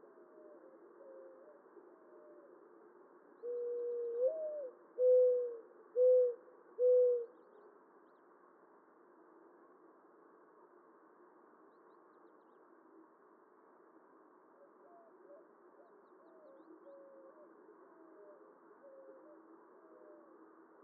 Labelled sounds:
Mourning Dove (Zenaida macroura)